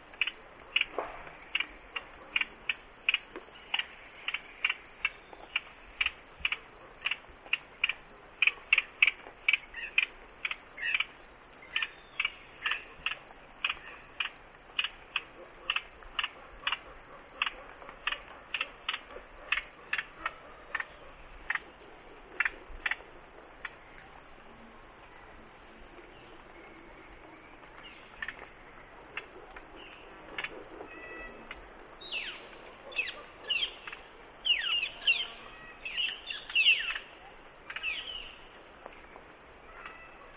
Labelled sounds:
Gray's Grasshopper Warbler (Helopsaltes fasciolatus)